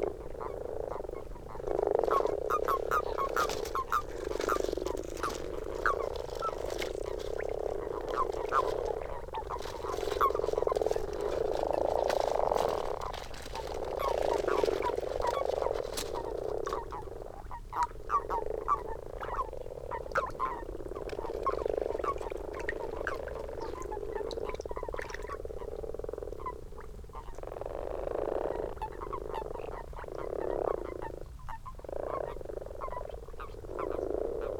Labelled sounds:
Common Frog (Rana temporaria)
- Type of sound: advertisement call